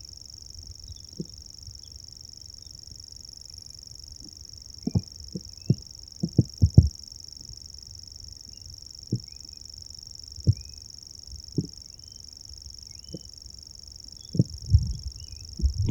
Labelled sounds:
Common Grasshopper Warbler (Locustella naevia)
- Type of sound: song